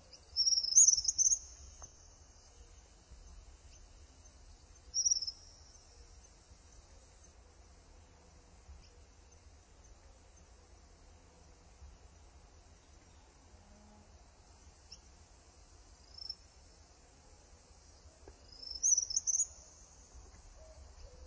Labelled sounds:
Tropical Kingbird (Tyrannus melancholicus)
- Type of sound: song